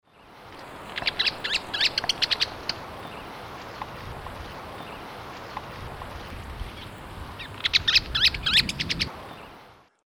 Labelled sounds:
Necklaced Spinetail (Synallaxis stictothorax)
- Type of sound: songs
- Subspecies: stictothorax
- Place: Guayas: Salinas, Ecuador
- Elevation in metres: 10
- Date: 1997-09-14